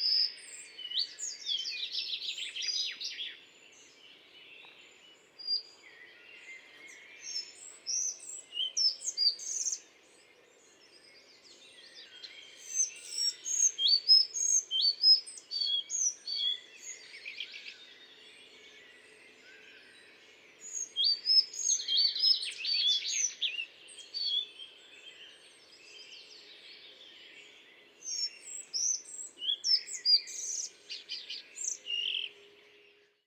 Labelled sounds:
Collared Flycatcher (Ficedula albicollis)
- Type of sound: song